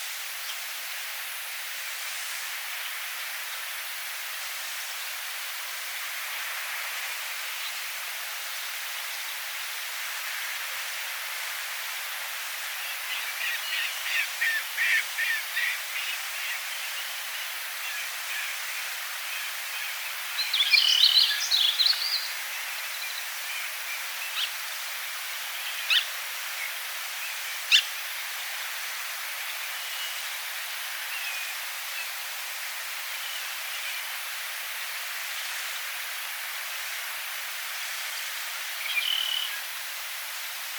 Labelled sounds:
Painted Bunting (Passerina ciris)
- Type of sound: song